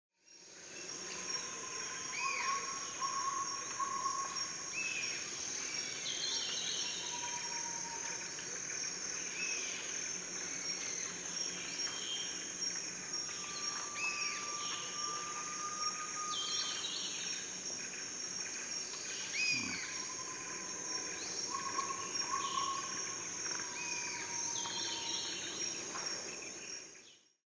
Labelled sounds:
Black-and-yellow Broadbill (Eurylaimus ochromalus)